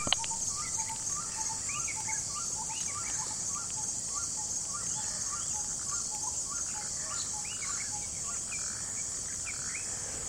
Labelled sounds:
Black-collared Barbet (Lybius torquatus)
- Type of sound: song
- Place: Hwange, Matabeleland North, Zimbabwe
- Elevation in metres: 950
- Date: 2014-11-16 17:30